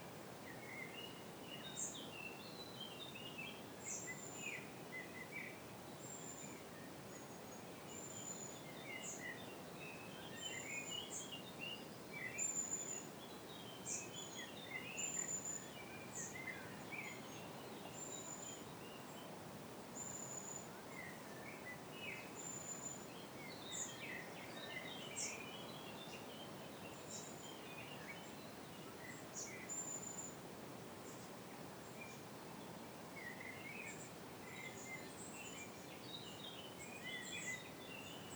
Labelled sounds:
Spotted Flycatcher (Muscicapa striata)